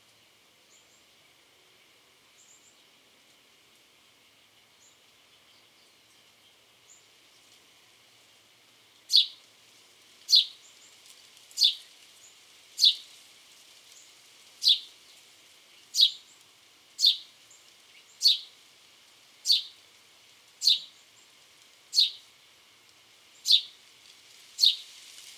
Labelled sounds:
House Sparrow (Passer domesticus)
- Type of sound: call